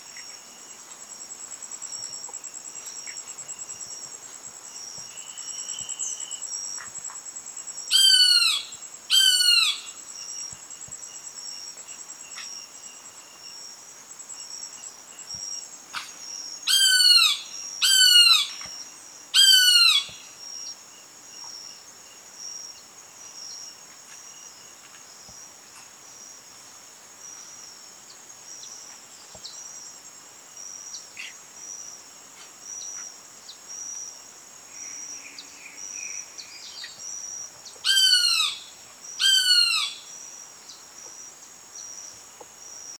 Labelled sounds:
Rufous-winged Woodpecker (Piculus simplex)
- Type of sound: call